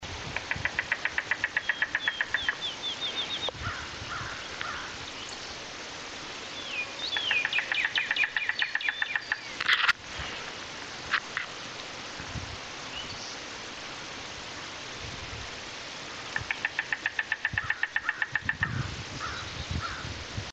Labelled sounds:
Yellow-billed Cuckoo (Coccyzus americanus)
- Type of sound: call
- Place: Forth Hood, Texas, United States
- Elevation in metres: 280
- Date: 2010-05-15 09:00